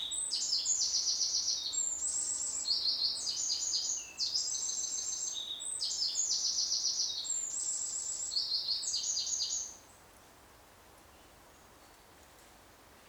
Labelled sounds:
Eurasian Wren (Troglodytes troglodytes)
- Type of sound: song